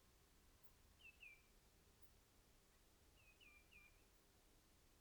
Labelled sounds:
Common Greenshank (Tringa nebularia)
- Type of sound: nocturnal flight call
- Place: Minnertsga, Waadhoeke, Friesland, Netherlands
- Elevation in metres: 0
- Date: 2021-07-24 03:00